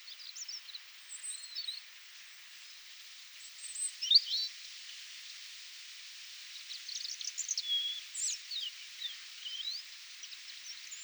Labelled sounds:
European Robin (Erithacus rubecula)